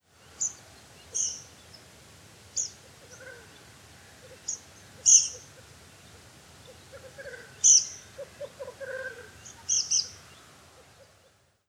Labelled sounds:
Tree Pipit (Anthus trivialis)
- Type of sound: flight call
- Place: Kåddis, Umeå, Västerbottens län, Sweden
- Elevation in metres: 60
- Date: 2022-08-09 06:00